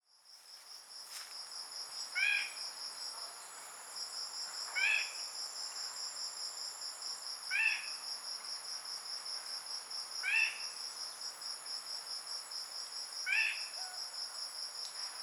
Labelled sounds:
Red-legged Crake (Rallina fasciata)
- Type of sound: call
- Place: Ang Mo Kio Town West Park, Singapore
- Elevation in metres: 50
- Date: 2021-11-06 19:00